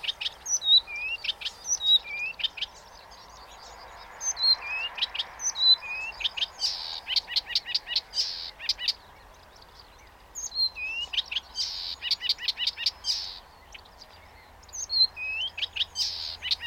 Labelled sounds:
Blyth's Reed Warbler (Acrocephalus dumetorum)
- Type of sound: song